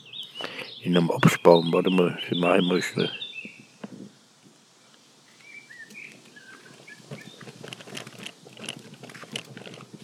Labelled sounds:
Common Blackbird (Turdus merula)
- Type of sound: song
- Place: Bobingen / Schwettinger -in Bayern, Germany
- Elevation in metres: 516
- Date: 2022-05-09